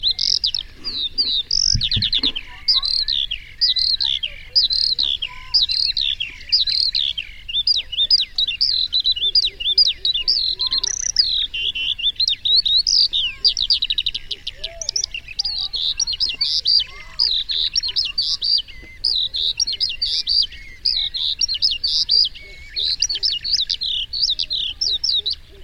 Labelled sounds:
Eurasian Skylark (Alauda arvensis)
- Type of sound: song
- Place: Trévillach, Pyrénées-Orientales, Occitanie, France
- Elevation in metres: 600
- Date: 2017-05-27 21:30